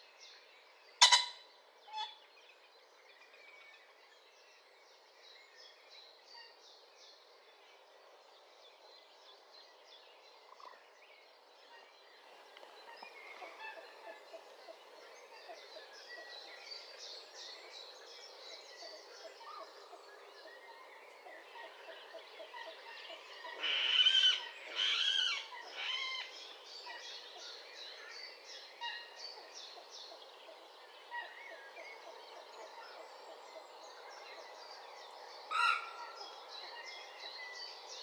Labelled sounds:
Common Pheasant (Phasianus colchicus)